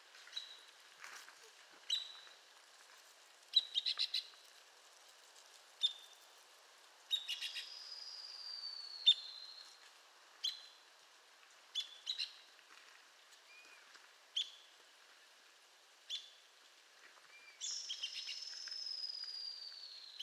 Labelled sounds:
Arizona Woodpecker (Leuconotopicus arizonae)